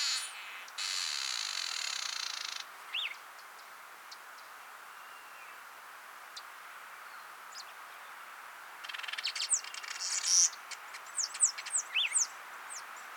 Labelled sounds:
Southern Masked Weaver (Ploceus velatus)